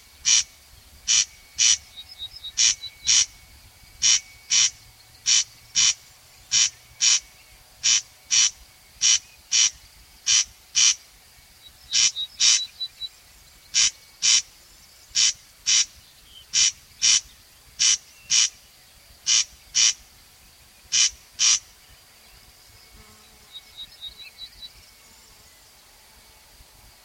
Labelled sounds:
Corn Crake (Crex crex)
- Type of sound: song